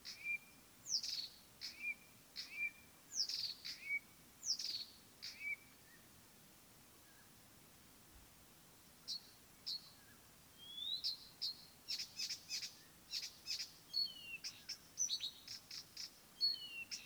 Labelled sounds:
Blyth's Reed Warbler (Acrocephalus dumetorum)
- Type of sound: song